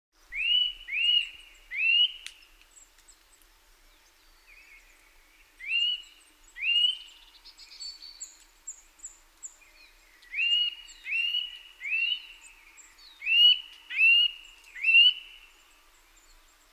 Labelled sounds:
Eurasian Nuthatch (Sitta europaea)
- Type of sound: song
- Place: Gmina Lipowiec Kościelny, mławski, mazowieckie, Poland
- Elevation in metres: 170
- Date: 2017-03-10 08:00